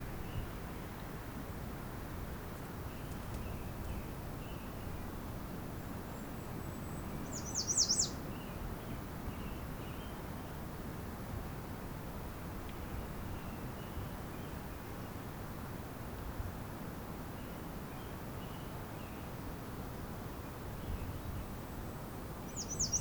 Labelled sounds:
American Redstart (Setophaga ruticilla)
- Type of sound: song
- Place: Bowman Lake GNP, Flathead County, Montana, United States
- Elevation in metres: 1200
- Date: 2016-06-16 18:07